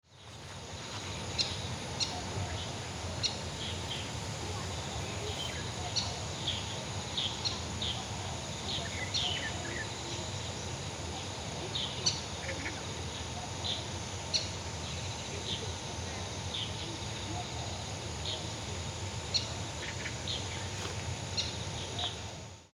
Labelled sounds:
Crested Kingfisher (Megaceryle lugubris)
- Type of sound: call
- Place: Olympic Park, Beijing, China
- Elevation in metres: 40
- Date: 2023-09-05 09:00